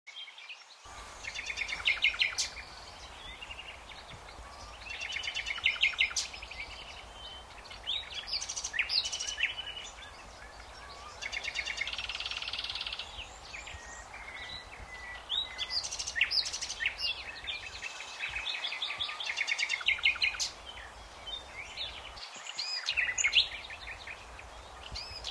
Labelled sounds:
Common Nightingale (Luscinia megarhynchos)
- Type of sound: song
- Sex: male
- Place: corredor del guadaíra, sevilla, andalucía, Spain
- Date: 2015-05-17
- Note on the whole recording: Un cauce fluvial rodeado principalmente de tarays y restos de bosque de ribera. también hay en los alrededores eriales y tierras de cultivo intensivo